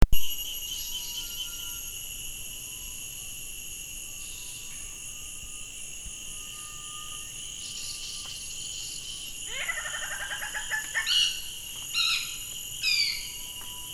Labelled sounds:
Micronesian Megapode (Megapodius laperouse)
- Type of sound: song
- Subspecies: senex
- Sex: female, male
- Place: Crocodile Road, Peleliu, Palau
- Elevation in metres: 10
- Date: 2012-11-24 07:00